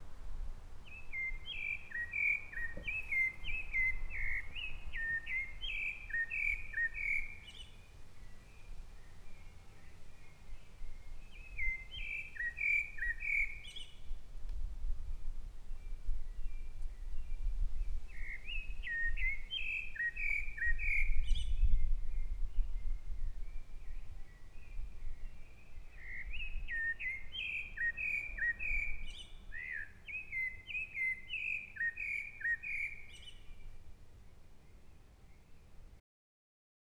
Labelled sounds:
Rufous-bellied Thrush (Turdus rufiventris)
- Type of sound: song
- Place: Buenos Aires, Comuna 13, Buenos Aires, Argentina
- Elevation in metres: 20
- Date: 2020-11-15 04:05
- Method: in the hand